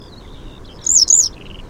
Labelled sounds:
Western Yellow Wagtail (Motacilla flava)
- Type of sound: song
- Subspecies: cinereocapilla
- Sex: male
- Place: Ried bei Kerzers, See, Fribourg, Switzerland
- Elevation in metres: 440
- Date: 2016-05-07 11:30